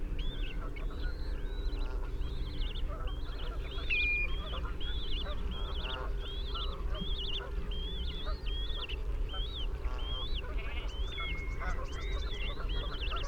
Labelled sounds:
Canada Goose (Branta canadensis)
- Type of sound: call